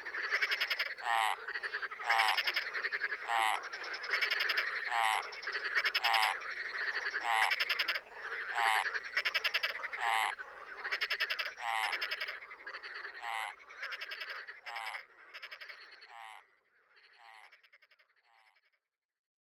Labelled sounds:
Mediterranean Tree Frog (Hyla meridionalis)
- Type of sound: advertisement call